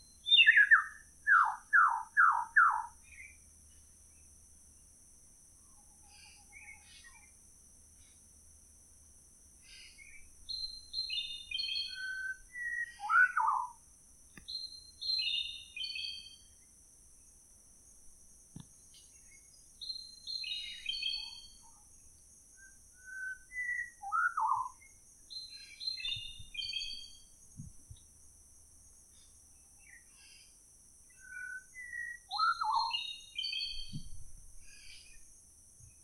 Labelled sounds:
Andaman Shama (Copsychus albiventris)
- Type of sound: song
- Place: Chidiya Tapu, South Andaman, Andaman and Nicobar Islands, India
- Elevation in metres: 60
- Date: 2019-05-02 10:00